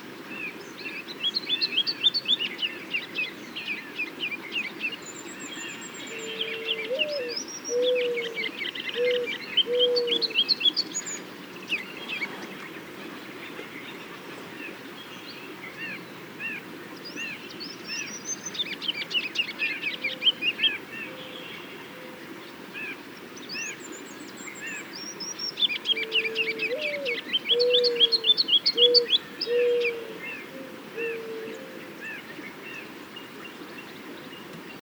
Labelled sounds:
Ruby-crowned Kinglet (Corthylio calendula)
- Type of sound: song